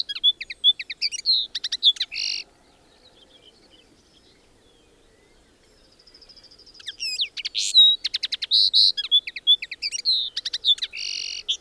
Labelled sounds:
Common Linnet (Linaria cannabina)
- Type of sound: song